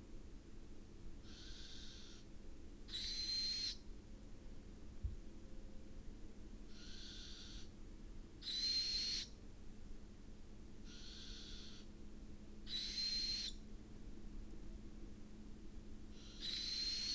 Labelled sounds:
Little Owl (Athene noctua)
- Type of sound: call